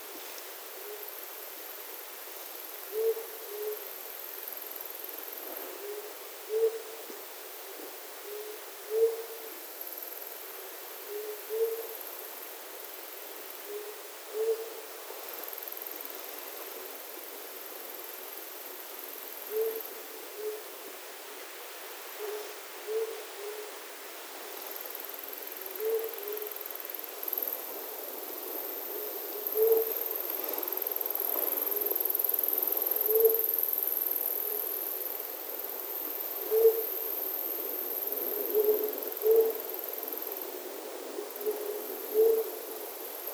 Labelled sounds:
Flammulated Owl (Psiloscops flammeolus)
- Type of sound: call